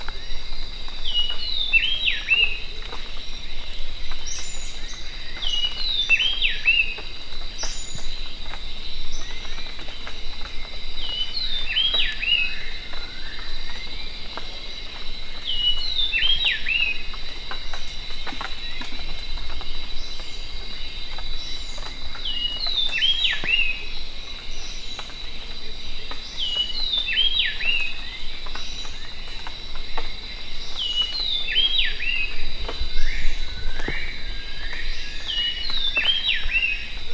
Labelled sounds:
Spot-breasted Wren (Pheugopedius maculipectus)
- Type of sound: song
- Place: Pooks Hill Lodge (near Springfield), Cayo District, Belize
- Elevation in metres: 90
- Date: 2023-04-20 05:17